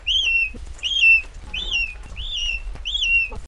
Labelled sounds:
Red-crowned Crane (Grus japonensis)
- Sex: female
- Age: juvenile
- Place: Brykin Bor, Spasskiy rayon, Ryazanskaya oblast', Russian Federation
- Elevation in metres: 100
- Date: 2007-10-14 11:00
- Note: Recording contain 5 chirp calls of 153-days-old human-raised Red-crowned crane chick (female)